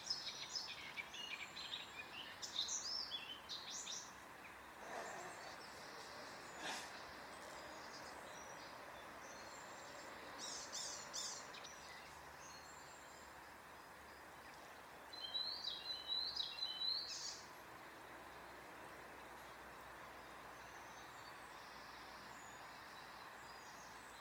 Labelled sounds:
Icterine Warbler (Hippolais icterina)
- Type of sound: song